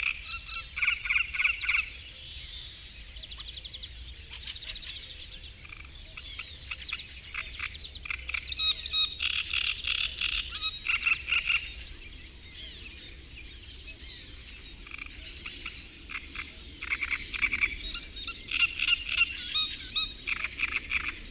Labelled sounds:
Marsh Frog (Pelophylax ridibundus)
- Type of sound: advertisement call